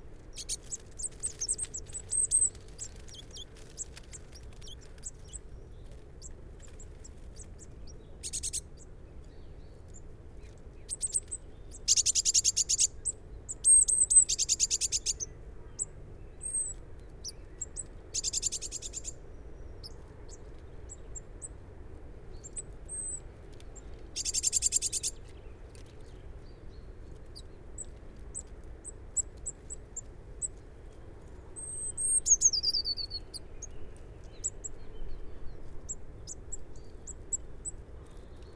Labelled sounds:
Eurasian Blue Tit (Cyanistes caeruleus)
- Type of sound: call